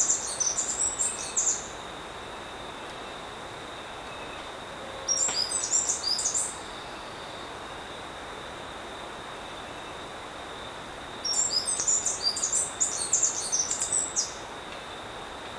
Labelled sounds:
Andean Emerald (Uranomitra franciae)
- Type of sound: song